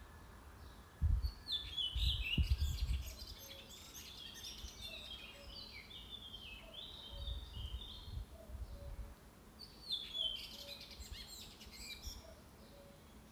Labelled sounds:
Redwing (Turdus iliacus)
- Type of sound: song
- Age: adult
- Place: Weisdale, Shetland Islands, Scotland, United Kingdom
- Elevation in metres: 50
- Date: 2023-06-23 08:00
- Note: Two song phrases from bird in mature garden; Cuckoo in background